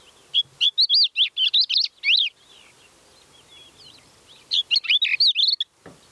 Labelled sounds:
Thekla's Lark (Galerida theklae)
- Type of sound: song
- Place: Province de Boulemane, Fès-Meknès, Morocco
- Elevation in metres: 1800
- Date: 2020-03-19 09:05